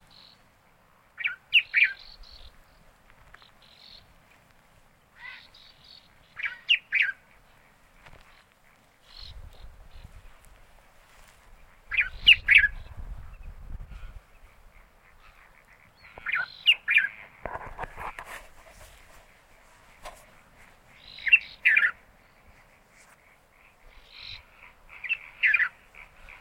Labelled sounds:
White-spectacled Bulbul (Pycnonotus xanthopygos)
- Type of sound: song
- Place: Wadi Darbat, Dhofar, Oman
- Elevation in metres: 280
- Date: 2013-02-08 10:00